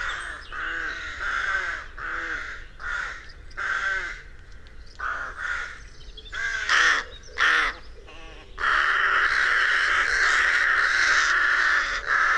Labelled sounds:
Rook (Corvus frugilegus)